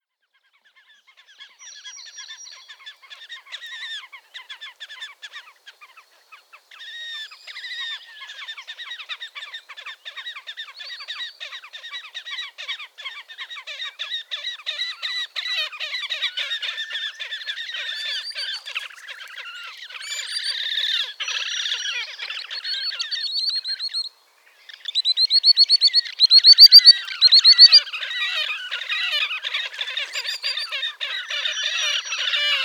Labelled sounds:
Horned Grebe (Podiceps auritus)
- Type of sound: song
- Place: Hammervatnet, Levanger, Nord-Trøndelag, Norway
- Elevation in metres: 30
- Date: 2015-05-14 10:00